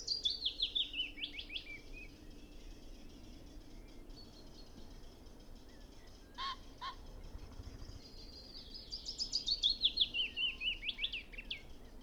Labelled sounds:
Willow Warbler (Phylloscopus trochilus)
- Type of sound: song